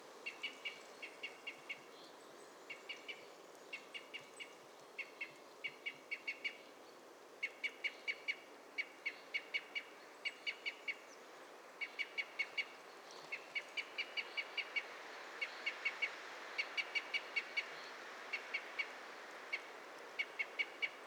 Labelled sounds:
Red Crossbill (Loxia curvirostra)
- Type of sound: alarm call, call, flight call
- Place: Grande-Rivière Château, Jura, Bourgogne-Franche-Comté, France
- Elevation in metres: 1100
- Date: 2021-04-05 07:00